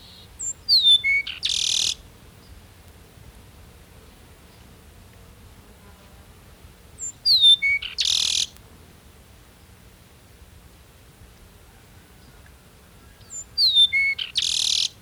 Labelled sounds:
Peruvian Meadowlark (Leistes bellicosus)
- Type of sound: song